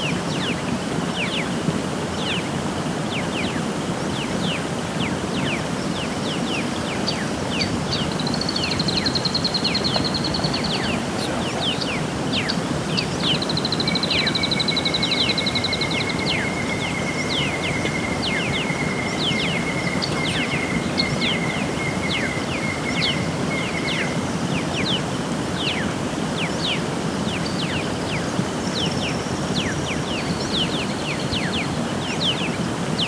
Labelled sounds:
Black-chested Mountain Tanager (Cnemathraupis eximia)
- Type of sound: dawn song